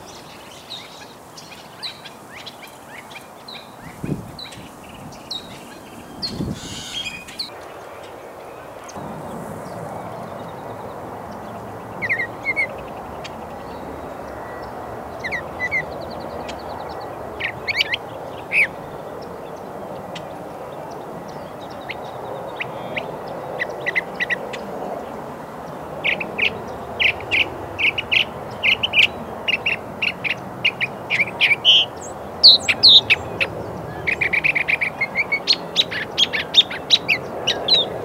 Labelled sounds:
Northern Mockingbird (Mimus polyglottos)
- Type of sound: song